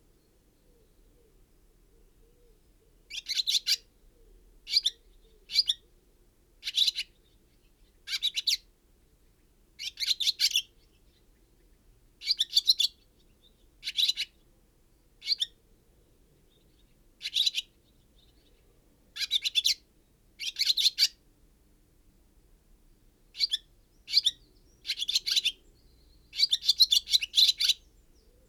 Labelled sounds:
Barn Swallow (Hirundo rustica)
- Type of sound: song